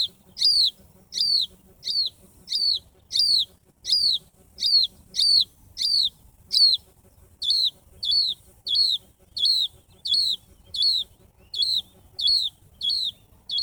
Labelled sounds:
Mediterranean Short-toed Lark (Alaudala rufescens)
- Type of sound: song